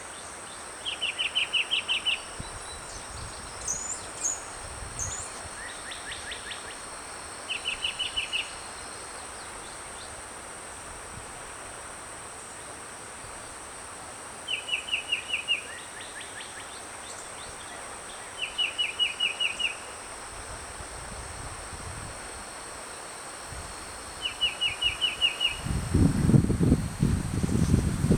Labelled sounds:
Tufted Titmouse (Baeolophus bicolor)
- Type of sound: song